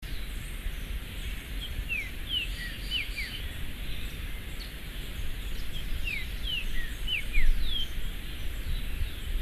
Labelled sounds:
Green-winged Saltator (Saltator similis)
- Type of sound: song
- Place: RPPN Prima Luna, Nova Trento, Santa Catarina, Brazil
- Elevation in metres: 400
- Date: 2009-12-22